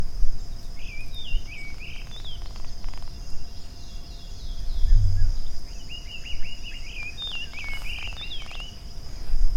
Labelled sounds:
White-browed Scrub Robin (Cercotrichas leucophrys)
- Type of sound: song
- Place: Kolwezi, Katanga, Congo (Democratic Republic)
- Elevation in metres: 1300
- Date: 2017-10-21 08:00